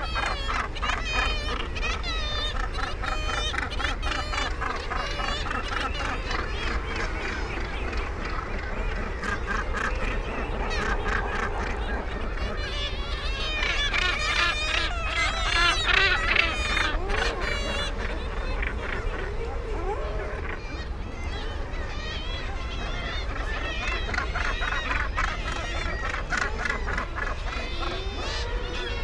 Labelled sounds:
Northern Gannet (Morus bassanus)
- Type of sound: call